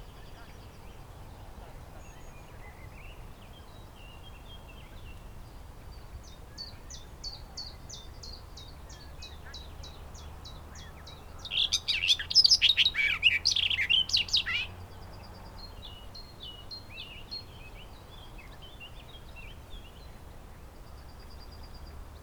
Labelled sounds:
Barred Warbler (Curruca nisoria)
- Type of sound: song